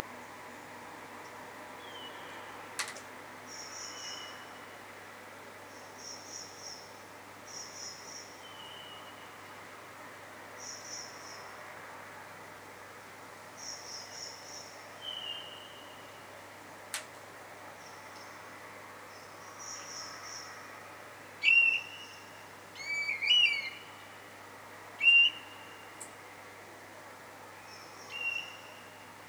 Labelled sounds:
European Golden Plover (Pluvialis apricaria)
- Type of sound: call, flight call, nocturnal flight call
- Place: Résidence Bichat (near Châlons-en-Champagne), Marne, Grand Est, France
- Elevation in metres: 90
- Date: 2024-02-04 05:30